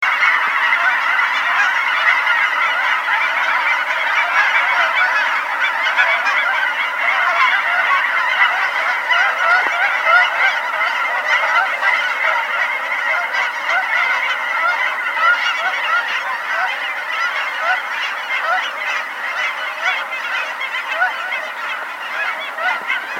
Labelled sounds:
Cackling Goose (Branta hutchinsii)
- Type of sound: call
- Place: William Finley NWR, Bruce Rd Marsh, Willamette Valley (near Corvallis), Benton County, Oregon, United States
- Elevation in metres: 80
- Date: 2018-12-30 14:03